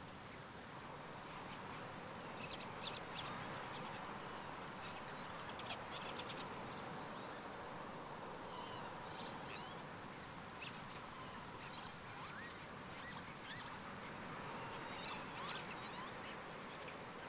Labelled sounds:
Northern Lapwing (Vanellus vanellus)
- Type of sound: nocturnal flight call